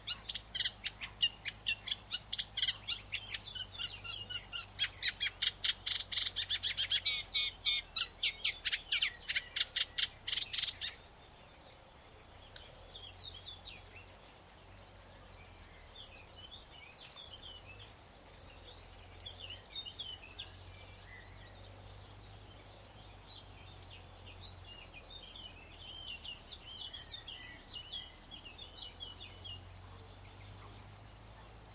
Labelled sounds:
Eurasian Reed Warbler (Acrocephalus scirpaceus)
- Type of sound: song